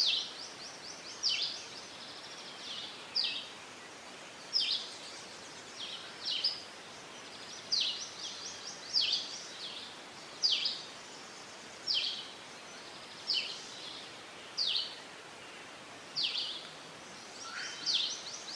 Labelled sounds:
Chivi Vireo (Vireo chivi)
- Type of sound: song